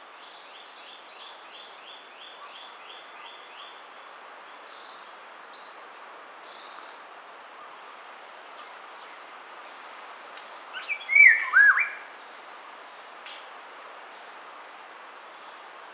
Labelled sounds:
Maroon Oriole (Oriolus traillii)
- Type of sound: song